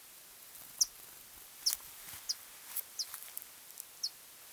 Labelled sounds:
Golden-crowned Sparrow (Zonotrichia atricapilla)
- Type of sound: call
- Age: adult
- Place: Upper Atigun River shrub patch, United States
- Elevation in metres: 1000
- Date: 2023-05-13 08:00